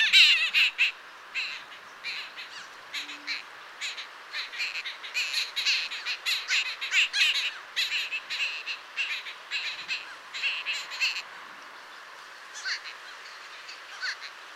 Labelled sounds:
Hartlaub's Babbler (Turdoides hartlaubii)
- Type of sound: call